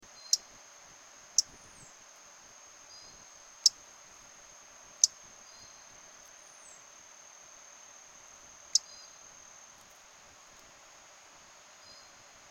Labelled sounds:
MacGillivray's Warbler (Geothlypis tolmiei)
- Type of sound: call
- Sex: male
- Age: adult
- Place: Localidad Sendero Mina de Agua - Carnicería, Mexico
- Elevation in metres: 2000
- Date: 2021-10-30 12:30